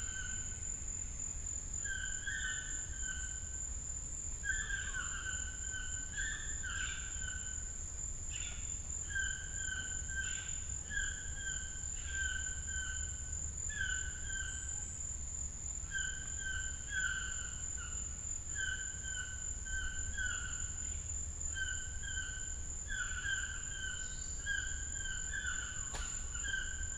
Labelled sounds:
Yellow-throated Toucan (Ramphastos ambiguus)
- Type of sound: song